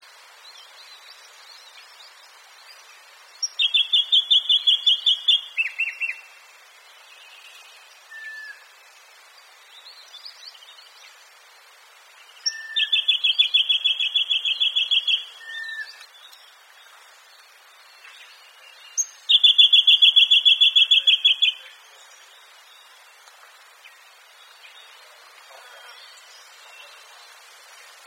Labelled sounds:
Jacky Winter (Microeca fascinans)
- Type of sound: song
- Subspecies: fascinans
- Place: Gulpa Island State Forest, NSW, Australia
- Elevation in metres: 100
- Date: 2015-10-14 11:49